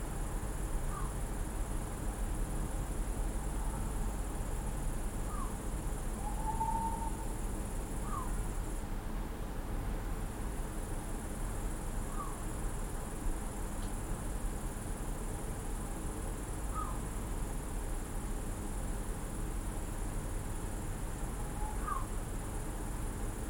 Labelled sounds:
Eurasian Bittern (Botaurus stellaris)
- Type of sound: call, nocturnal flight call
- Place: Laulasmaa, Lääne-Harju Rural Municipality, Harju maakond, Estonia
- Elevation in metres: 30
- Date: 2020-07-27 23:12